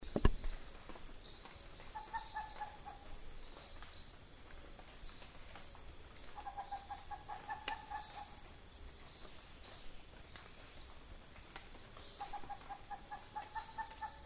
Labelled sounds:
Bare-faced Ibis (Phimosus infuscatus)
- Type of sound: call
- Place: San Onofre, Sucre, Colombia
- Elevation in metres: 60
- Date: 2017-07-02 06:45